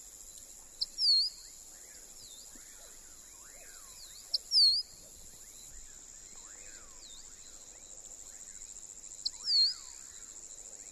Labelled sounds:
Spot-tailed Nightjar (Hydropsalis maculicaudus)
- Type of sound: song